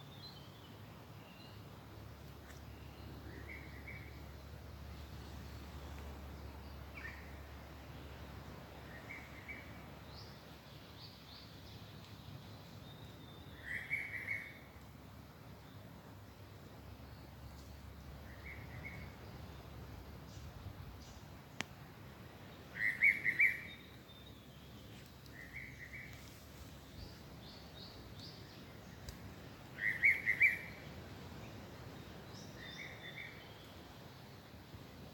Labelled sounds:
Rainbow Pitta (Pitta iris)
- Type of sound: song